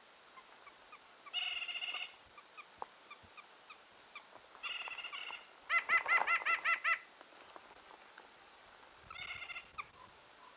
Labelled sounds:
White-breasted Nuthatch (Sitta carolinensis)